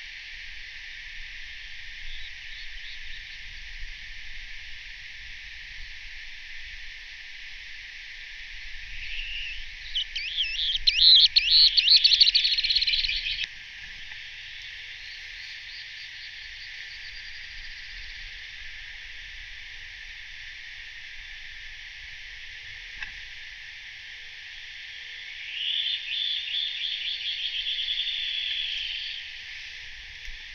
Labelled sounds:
Junin Canastero (Asthenes virgata)